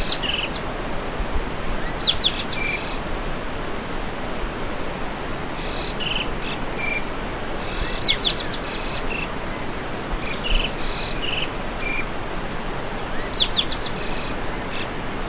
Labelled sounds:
Bronze-green Euphonia (Euphonia mesochrysa)
- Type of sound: song